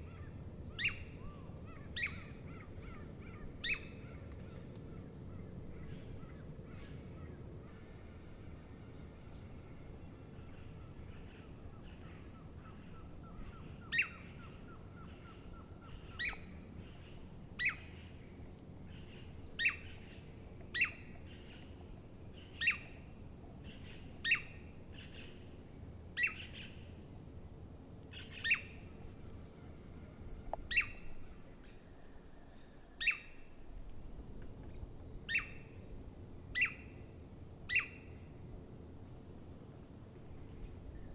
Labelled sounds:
Blue Manakin (Chiroxiphia caudata)
- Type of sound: call